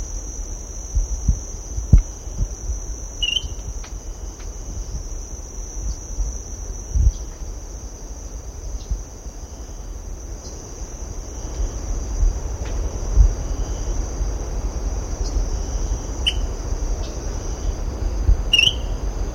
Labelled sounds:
Scale-crested Pygmy Tyrant (Lophotriccus pileatus)
- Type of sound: song